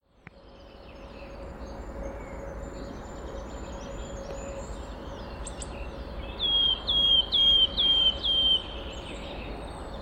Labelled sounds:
Wood Warbler (Phylloscopus sibilatrix)
- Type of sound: song
- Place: Berlin, Berlin, Germany
- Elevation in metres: 70
- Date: 2013-05-05 00:00